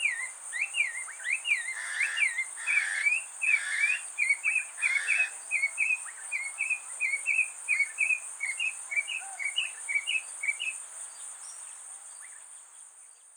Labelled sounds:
African Thrush (Turdus pelios)
- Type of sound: song